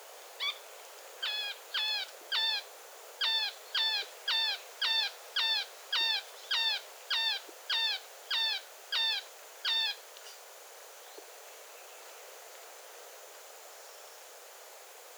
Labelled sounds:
Ochre-bellied Flycatcher (Mionectes oleagineus)
- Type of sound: call, song
- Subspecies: pacificus
- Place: Jorupe NR, Loja, Ecuador
- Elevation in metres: 650
- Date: 2023-02-04 09:00